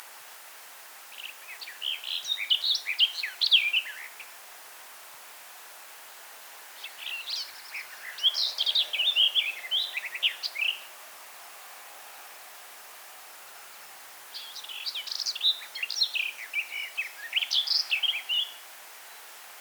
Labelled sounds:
Garden Warbler (Sylvia borin)
- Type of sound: song
- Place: Alpe Portla, Vorarlberg, Austria
- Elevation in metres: 1800
- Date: 2021-06-15 10:15